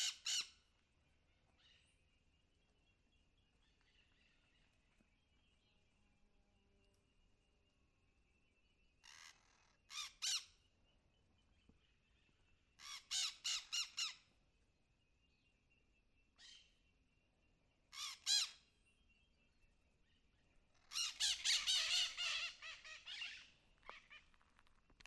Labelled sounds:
Scarlet-fronted Parakeet (Psittacara wagleri)
- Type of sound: call